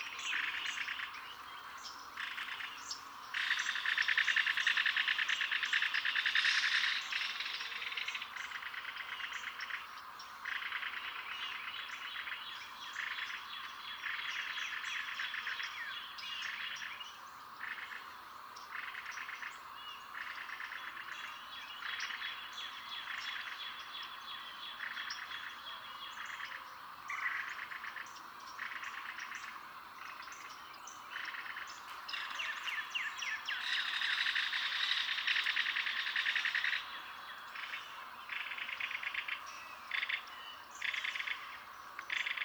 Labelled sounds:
Belted Kingfisher (Megaceryle alcyon)